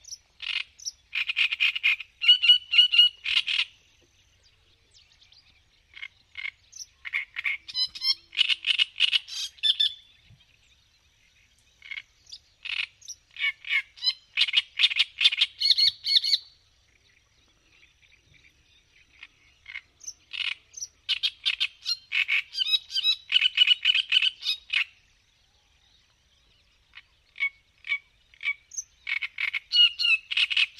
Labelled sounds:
Great Reed Warbler (Acrocephalus arundinaceus)
- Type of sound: song